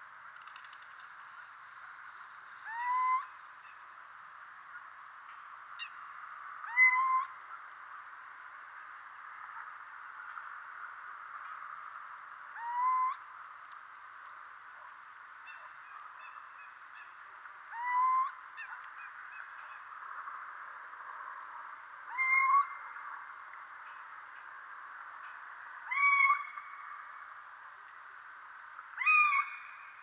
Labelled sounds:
Little Owl (Athene noctua)
- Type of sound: song